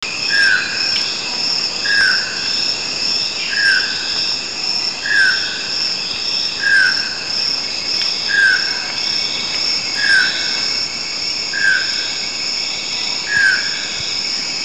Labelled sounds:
Channel-billed Toucan (Ramphastos vitellinus)
- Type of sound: song
- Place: Chullajchaqui logging camp - near Tahuamanu (Madre de Dios), Peru
- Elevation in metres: 375
- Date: 2008-07-13 09:00